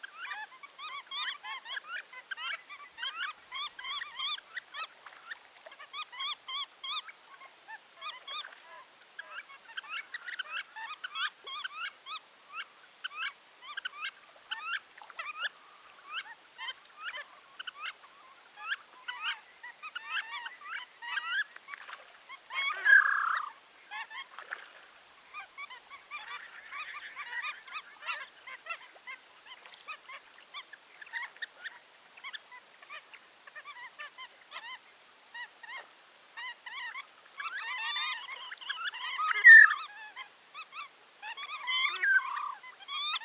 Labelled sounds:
Hooded Grebe (Podiceps gallardoi)